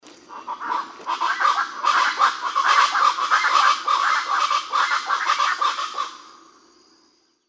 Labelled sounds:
Little Chachalaca (Ortalis motmot)
- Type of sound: song
- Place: Serra do Navio, AP, Brazil
- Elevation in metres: 125
- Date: 2000-11-30 06:20